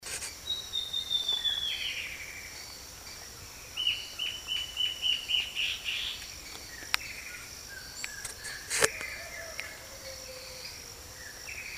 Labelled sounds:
Rondonia Warbling Antbird (Hypocnemis ochrogyna)
- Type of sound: canto
- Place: Sítio do Seu Esdras - M. Direita, Porto Velho-RO, Rondônia, Brazil
- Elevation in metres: 90
- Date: 2013-08-05
- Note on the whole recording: habitat:Amazônia - Terra Firme; recorder:Sony; microphone:Olimpus; volume setting:automático; weather:Ensolarado